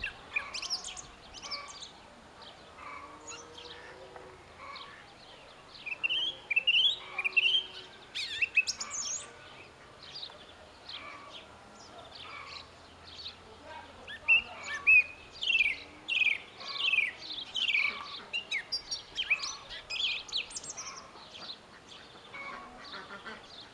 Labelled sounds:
Song Thrush (Turdus philomelos)
- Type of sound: song